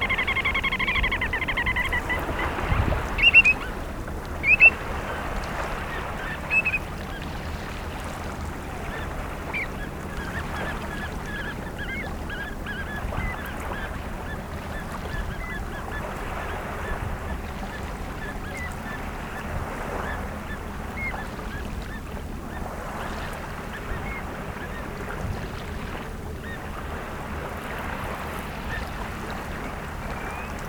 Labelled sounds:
Terek Sandpiper (Xenus cinereus)